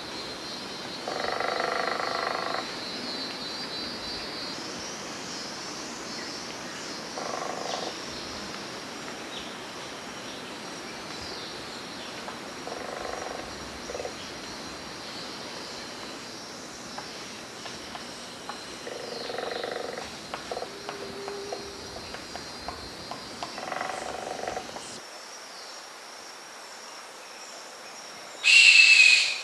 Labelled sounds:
Yellow-throated Woodpecker (Piculus flavigula)